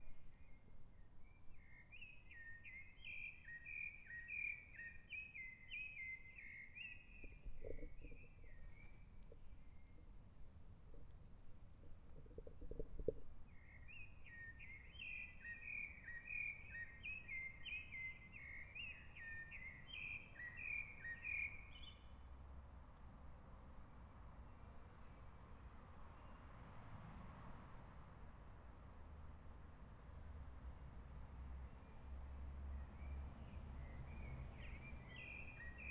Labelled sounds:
Rufous-bellied Thrush (Turdus rufiventris)
- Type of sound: song
- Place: Buenos Aires, Comuna 13, Buenos Aires, Argentina
- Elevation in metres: 20
- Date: 2020-11-15 03:50
- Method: in the hand